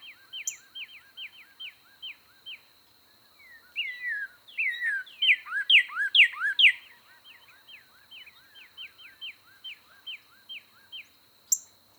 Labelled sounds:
Northern Cardinal (Cardinalis cardinalis)